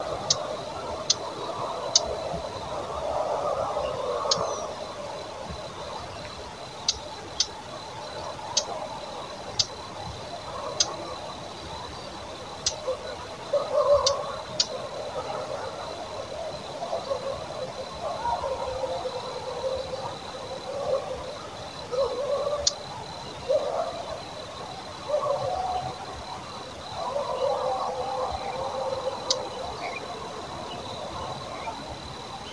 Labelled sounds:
Blyth's Reed Warbler (Acrocephalus dumetorum)
- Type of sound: alarm call
- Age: adult
- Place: Parbhani, Parbhani, Maharashtra, India
- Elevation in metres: 400
- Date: 2021-12-14 06:30